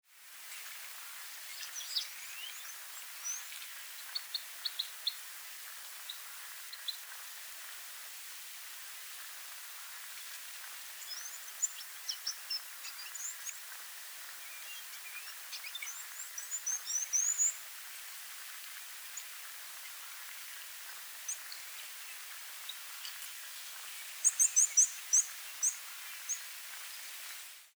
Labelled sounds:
Black-faced Waxbill (Brunhilda erythronotos)
- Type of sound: call, flight call
- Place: Buliisa, Bulisa, Western Region, Uganda
- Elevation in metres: 900
- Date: 2015-03-10 14:41